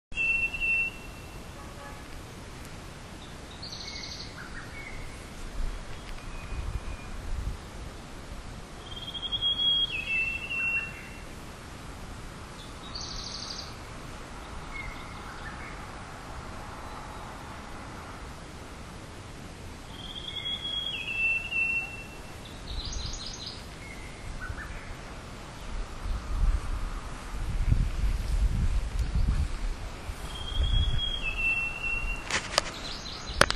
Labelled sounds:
Black-headed Sibia (Heterophasia desgodinsi)
- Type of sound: song
- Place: nr Wanmu Dujuanyan, east of Lijiang, Yunnan, China
- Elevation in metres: 2800
- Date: 2003-06-03 09:45